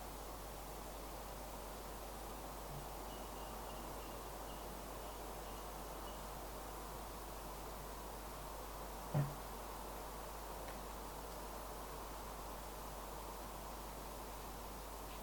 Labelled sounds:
Water Rail (Rallus aquaticus)
- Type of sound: nocturnal flight call
- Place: Põlde (near Kaasiku), Saue Parish, Harju maakond, Estonia
- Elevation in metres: 40
- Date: 2021-04-08 22:00